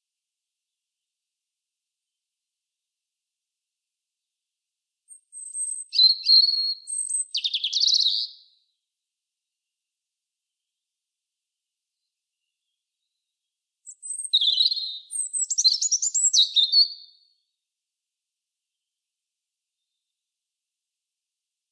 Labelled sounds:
European Robin (Erithacus rubecula)
- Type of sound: song